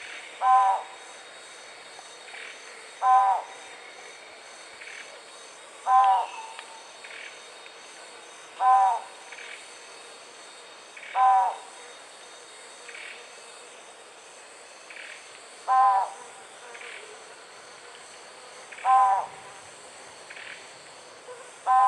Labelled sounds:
Broad-billed Motmot (Electron platyrhynchum)